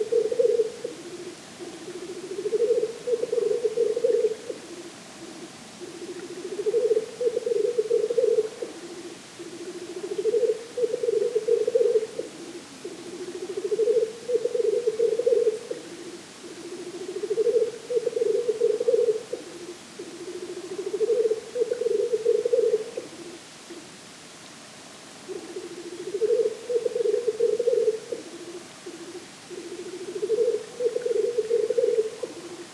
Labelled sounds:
Black Grouse (Lyrurus tetrix)
- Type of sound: song